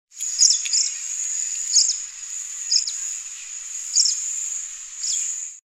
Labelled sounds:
Tepui Parrotlet (Nannopsittaca panychlora)
- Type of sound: flight call
- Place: km 88 area, Bolivar, Venezuela
- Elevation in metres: 100
- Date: 1994-07-04 10:00
- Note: ID certainty 100%. (Archiv. tape 11 side A track 45 seq. A)